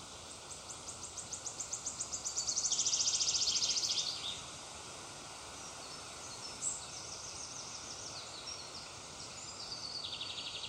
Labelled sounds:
Wood Warbler (Phylloscopus sibilatrix)
- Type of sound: song